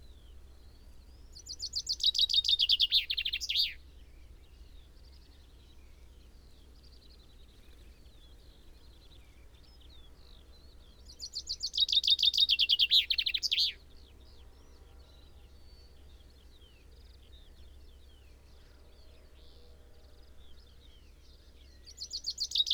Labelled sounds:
Common Chaffinch (Fringilla coelebs)
- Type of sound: song